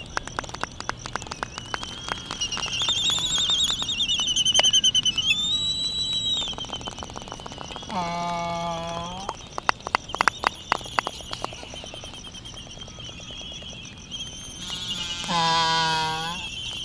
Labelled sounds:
Laysan Albatross (Phoebastria immutabilis)